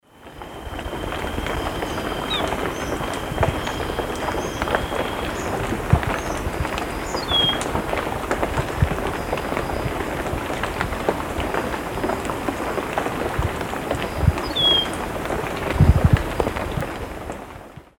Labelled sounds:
Chestnut-breasted Chlorophonia (Chlorophonia pyrrhophrys)
- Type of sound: call
- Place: Carchi: Chilma, Ecuador
- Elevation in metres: 2305
- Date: 2002-04-06 16:10